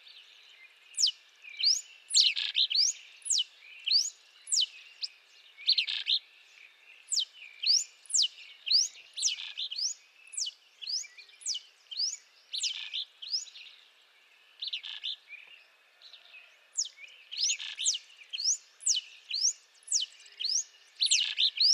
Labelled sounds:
Blue-and-yellow Tanager (Rauenia bonariensis)
- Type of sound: dawn song